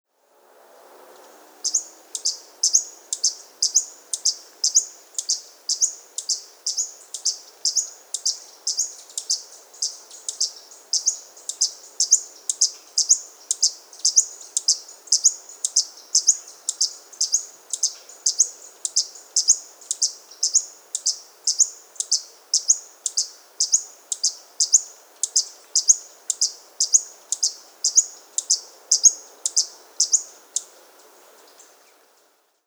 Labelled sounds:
Mexican Violetear (Colibri thalassinus)
- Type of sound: song
- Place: San Jose del Pacifico, Oaxaca, Mexico
- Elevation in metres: 2600
- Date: 2018-12-08 09:00
- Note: One bird singing repeatedly the same song. Habitat: secondary pine-oak forest. Equipment: Ornitronik Parabolic Microphone 23" and Tascam DR-40 recorder. High pass filter used, normalized recording